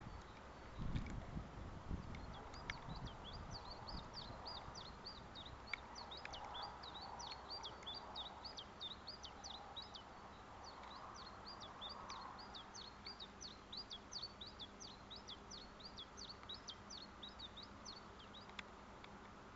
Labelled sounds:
Common Chiffchaff (Phylloscopus collybita)
- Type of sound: song
- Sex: male
- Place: Zvenigovsky District, Mari El Republic, Russian Federation
- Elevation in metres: 60
- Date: 2013-05-09 09:00